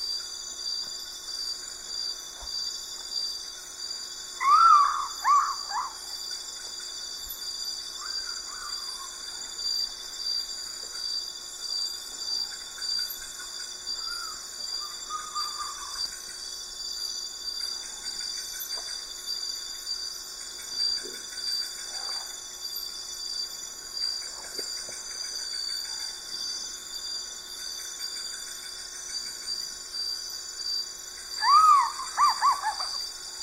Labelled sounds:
Moluccan Owlet-nightjar (Aegotheles crinifrons)